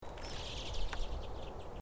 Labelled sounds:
Lesser Redpoll (Acanthis cabaret)
- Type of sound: flight call
- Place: Rutland, England, United Kingdom
- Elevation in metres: 110
- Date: 2022-12-07 10:30
- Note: Calls from flock of c40 birds taking off from birch where they had been feeding